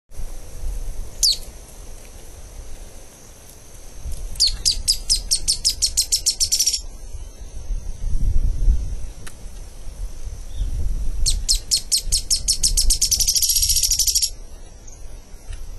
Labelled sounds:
Straight-billed Reedhaunter (Limnoctites rectirostris)
- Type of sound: song
- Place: Mangrullo, Departamento de Cerro Largo, Uruguay
- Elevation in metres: 120
- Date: 2015-02-19 10:30